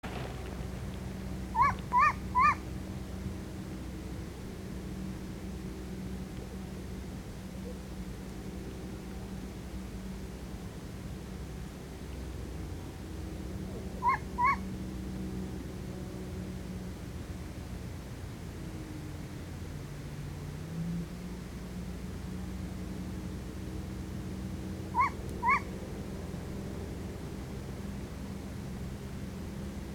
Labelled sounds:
Tawny Owl (Strix aluco)
- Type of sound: call
- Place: Novinskiy, Kamyzyaksky District, Astrakhanskaya oblast', Russian Federation
- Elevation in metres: -30
- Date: 2021-09-27 22:30